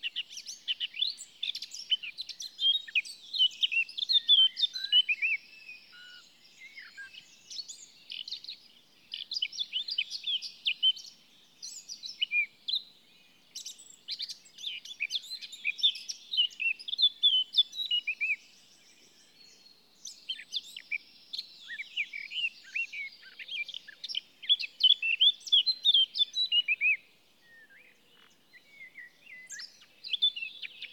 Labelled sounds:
Eurasian Blackcap (Sylvia atricapilla)
- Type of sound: song